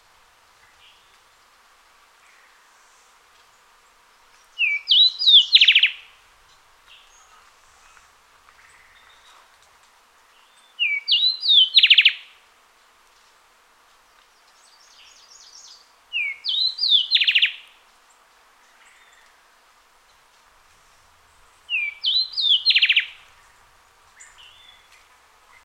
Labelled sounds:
Happy Wren (Pheugopedius felix)
- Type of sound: song